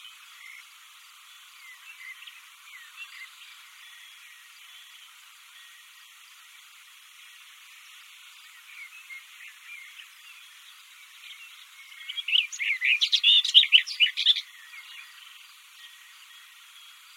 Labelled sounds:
Barred Warbler (Curruca nisoria)
- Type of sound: song